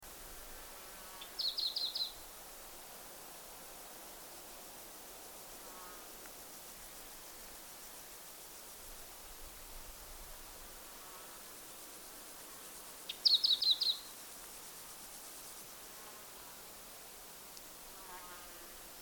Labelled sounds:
Sulphur-bellied Warbler (Phylloscopus griseolus)
- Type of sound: song
- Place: Below Bolshoye Almatinskoye Ozero, Ile Alatau State National Park, Kazakhstan
- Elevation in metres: 2540
- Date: 2008-07-08 10:00